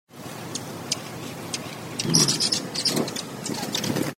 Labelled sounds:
White-eared Hummingbird (Basilinna leucotis)
- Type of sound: call
- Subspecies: leucotis
- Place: Las Cumbres, Guatemala
- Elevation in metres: 800
- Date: 2011-04-22 09:00
- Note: Pine-oak woodland. Residential. WBird at feeder. Wingbeats in background simultaneous with this Hylocharis, after start with Amazilia